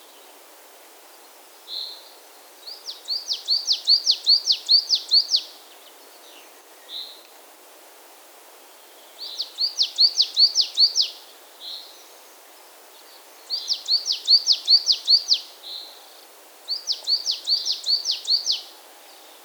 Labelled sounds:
Coal Tit (Periparus ater)
- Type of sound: song